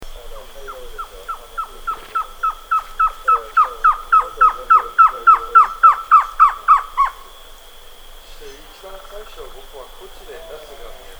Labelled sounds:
Surucua Trogon (Trogon surrucura)
- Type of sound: canto
- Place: Road to Remanso, Lençois, Lencois-BA, Bahia, Brazil
- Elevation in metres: 510
- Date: 2015-09-28 17:10
- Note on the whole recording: remarks:Vozes ao fundo; habitat:Mata Úmida; recorder:Sony PCM-M10; microphone:Sennheiser ME-066; volume setting:5.; weather:Ensolarado